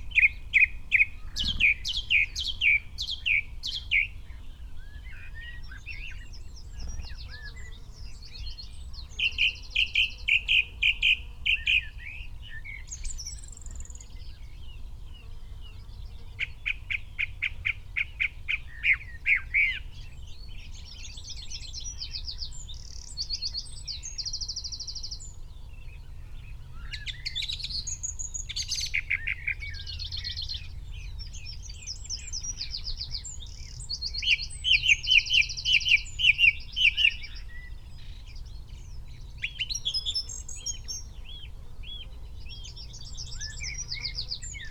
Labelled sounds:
Song Thrush (Turdus philomelos)
- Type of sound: song